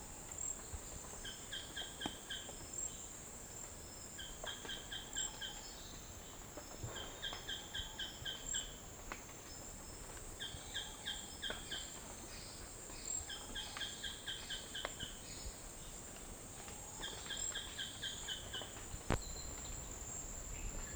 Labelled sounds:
Western Woodhaunter (Automolus virgatus)
- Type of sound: song